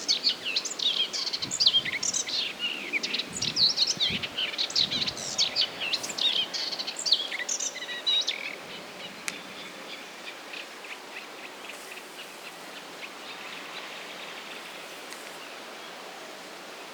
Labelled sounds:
Melodious Warbler (Hippolais polyglotta)
- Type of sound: song